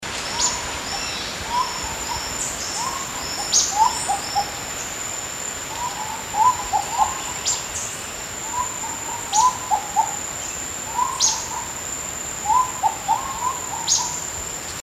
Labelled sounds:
Acadian Flycatcher (Empidonax virescens)